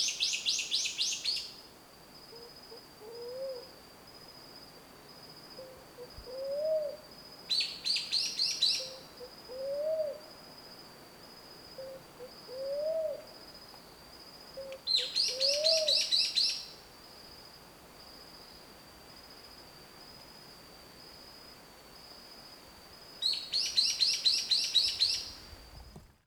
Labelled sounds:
Brown-eared Bulbul (Hypsipetes amaurotis)
- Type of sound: call